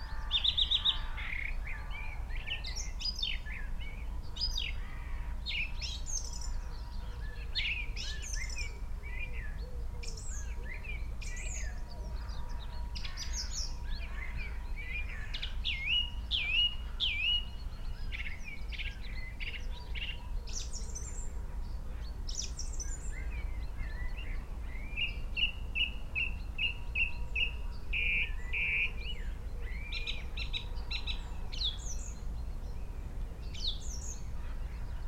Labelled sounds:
Carrion Crow (Corvus corone)
- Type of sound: flight call